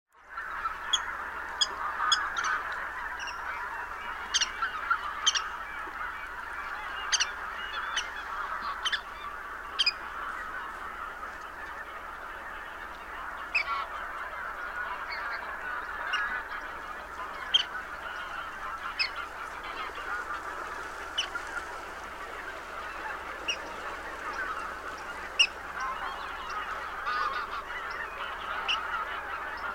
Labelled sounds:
Water Rail (Rallus aquaticus)
- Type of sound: call
- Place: Hulst, Hulst, Zeeland, Netherlands
- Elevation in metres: 0
- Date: 2020-12-13 08:15